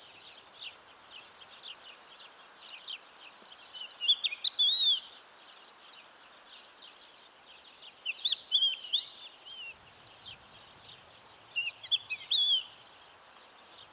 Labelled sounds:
Thekla's Lark (Galerida theklae)
- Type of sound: call